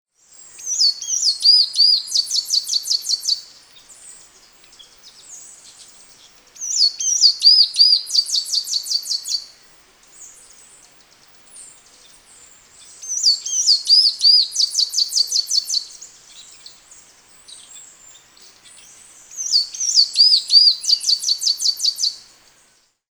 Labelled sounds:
Choco Brushfinch (Atlapetes crassus)
- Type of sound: song
- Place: Tandayapa Valley, Pichincha, Ecuador
- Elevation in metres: 1800
- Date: 2012-01-14 7:20